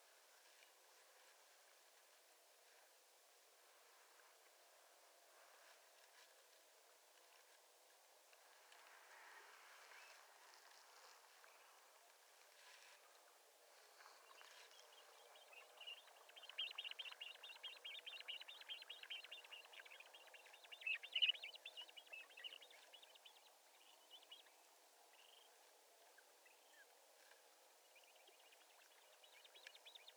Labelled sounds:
Western Grebe (Aechmophorus occidentalis)